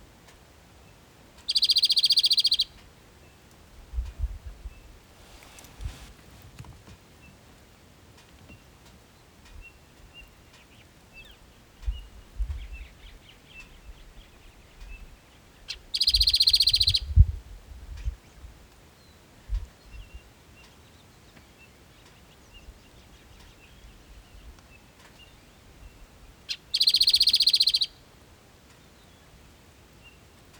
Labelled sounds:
Canyon Towhee (Melozone fusca)
- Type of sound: song